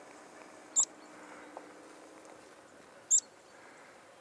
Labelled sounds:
Meadow Pipit (Anthus pratensis)
- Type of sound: flight call
- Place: Arrondissement de Bayonne (near Sare), Pyrénées-Atlantiques, Nouvelle-Aquitaine, France
- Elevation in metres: 550
- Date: 2021-10-21 10:00
- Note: One in migration. ME66 + Mixpre 3, +6dB